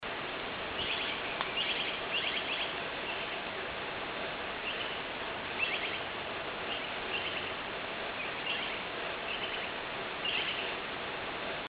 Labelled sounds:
Yellow-throated Flycatcher (Conopias parvus)
- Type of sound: song
- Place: rio Madeira, Porto Velho, Rondônia, Brazil
- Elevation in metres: 120
- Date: 2011-03-01 17:00
- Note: Near of Abunã District, bank right Madeira River